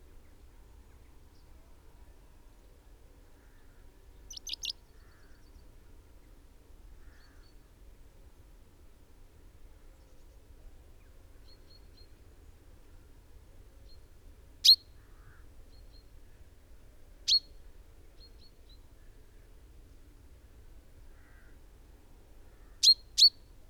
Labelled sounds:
Common Chaffinch (Fringilla coelebs)